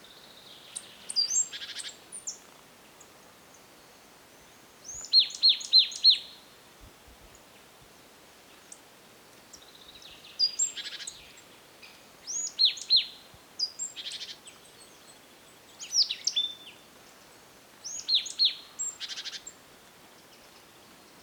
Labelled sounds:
Marsh Tit (Poecile palustris)